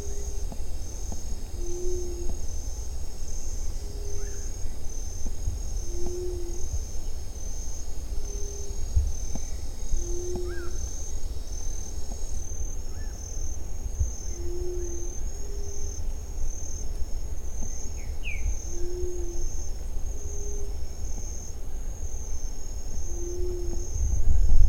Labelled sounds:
Ruddy Quail-Dove (Geotrygon montana)
- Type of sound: song